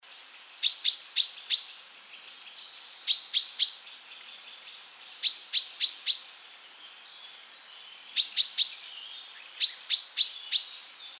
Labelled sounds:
Common Chaffinch (Fringilla coelebs)
- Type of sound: call
- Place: Leverkusen, NSG Wupperhänge ..., Germany
- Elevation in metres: 80
- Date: 2019-06-11 12:54